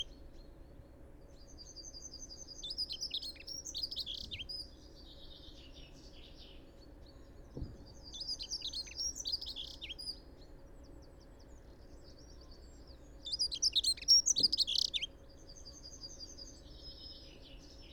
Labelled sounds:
Dunnock (Prunella modularis)
- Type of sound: song
- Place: Ryedale District (near West Lutton), North Yorkshire, England, United Kingdom
- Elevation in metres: 90
- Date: 2017-03-10 07:46